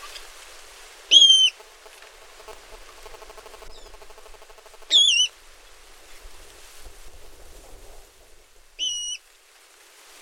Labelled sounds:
Water Rail (Rallus aquaticus)
- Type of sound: call